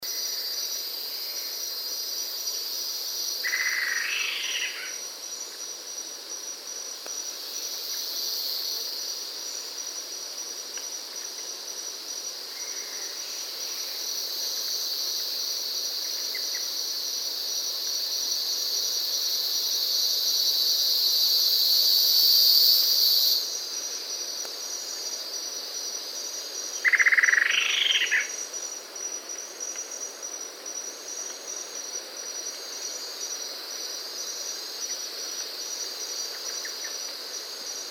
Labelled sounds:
Rusty-winged Antwren (Herpsilochmus frater)
- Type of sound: song
- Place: Estação Ecológica de Murici, Alagoas, Brazil
- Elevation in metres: 110
- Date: 2004-03-21 09:03
- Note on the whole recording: humid forest. The taxonomic status and name of this population is uncertain. See discussion on XC123267